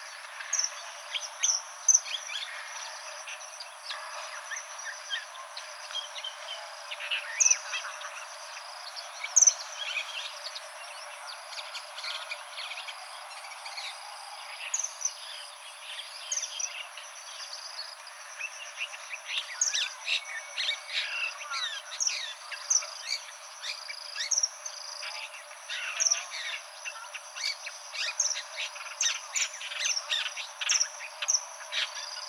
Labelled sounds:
Common Kingfisher (Alcedo atthis)
- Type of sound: call